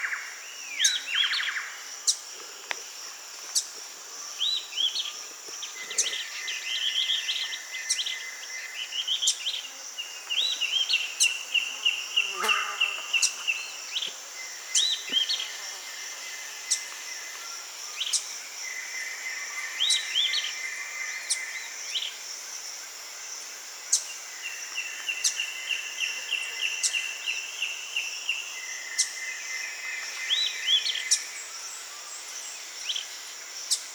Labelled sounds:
Yungas Tyrannulet (Phyllomyias weedeni)
- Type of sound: song